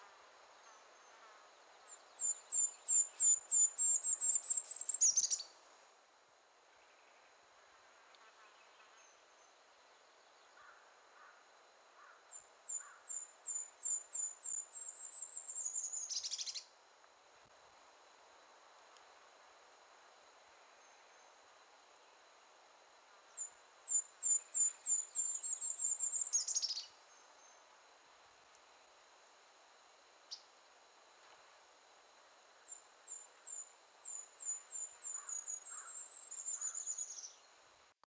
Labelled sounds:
Golden-crowned Kinglet (Regulus satrapa)